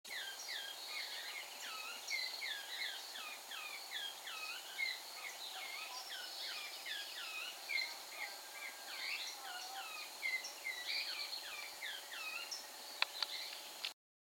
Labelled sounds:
Rufous-bellied Thrush (Turdus rufiventris)
- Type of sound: song
- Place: Belo Oriente, Minas Gerais, Brazil
- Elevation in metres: 260
- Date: 2013-11-09 16:00